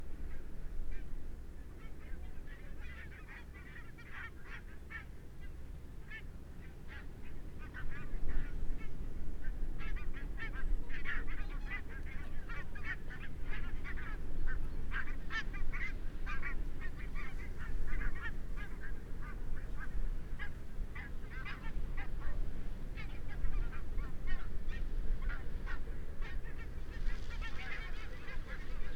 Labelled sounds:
Barnacle Goose (Branta leucopsis)
- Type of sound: call, flight call
- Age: adult
- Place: Ruthwell, Dumfries and Galloway, Scotland, United Kingdom
- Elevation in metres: 10
- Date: 2022-02-03 07:57